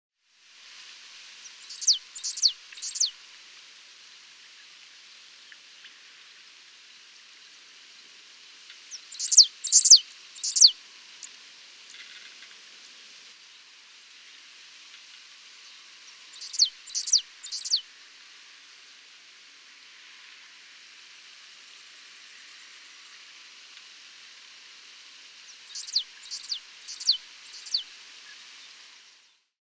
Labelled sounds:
Band-tailed Sierra Finch (Porphyrospiza alaudina)
- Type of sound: song
- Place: Lago Colbún, VII Región, Chile
- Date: 2018-12-01 13:30